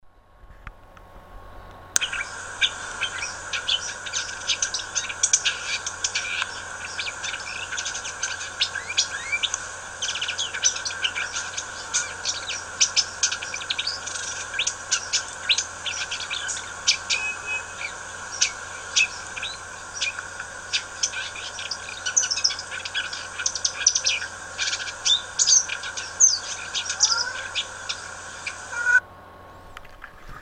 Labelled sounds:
Marsh Warbler (Acrocephalus palustris)
- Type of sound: call
- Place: Grahamstown, Western District, Eastern Cape, South Africa
- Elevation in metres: 480
- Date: 2014-02-08 08:30